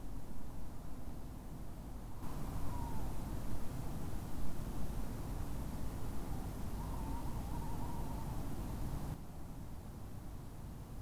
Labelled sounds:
Tawny Owl (Strix aluco)
- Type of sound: song
- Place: Umeå, Umeå Municipality, Västerbottens län, Sweden
- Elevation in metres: 10
- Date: 2022-08-31 02:00
- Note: song in distance